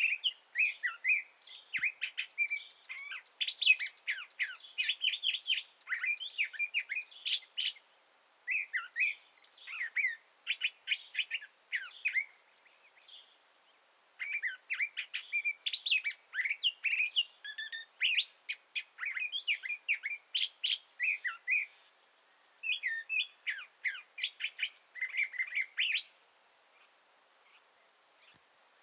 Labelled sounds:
Curve-billed Thrasher (Toxostoma curvirostre)
- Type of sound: song